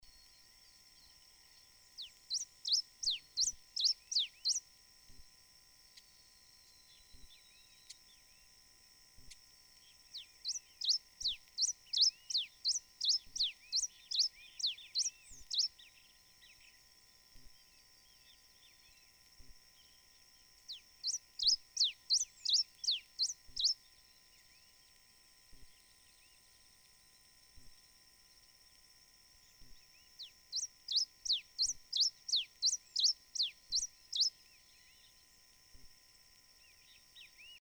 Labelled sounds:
Black-and-rufous Warbling Finch (Poospiza nigrorufa)
- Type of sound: song
- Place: Parque Nacional da Lagoa do Peixe, Tavares, Rio Grande do Sul, Brazil
- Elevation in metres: 20
- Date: 2017-01-24 18:32